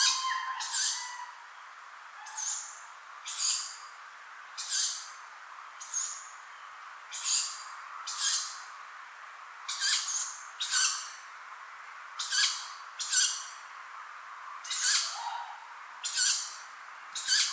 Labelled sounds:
Tawny Owl (Strix aluco)